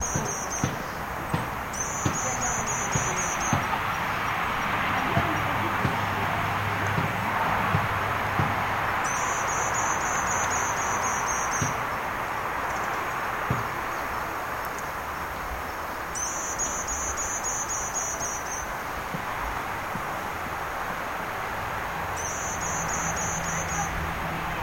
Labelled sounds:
White-throated Hummingbird (Leucochloris albicollis)
- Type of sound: song
- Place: Maldonado Marsh, Punta del Este, Departamento de Maldonado, Uruguay
- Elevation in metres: 10
- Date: 2017-04-15 11:00
- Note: Recorded while the bird was perched in a eucalyptus tree. Also seen. Noise from a picnic area and road are audible in the background. Habitat: trees at the edge of Maldonado Marsh. Equipment: Sony PCM-M10 recorder and a Sennheiser ME67 microphone. Edits to the file: trimmed at the ends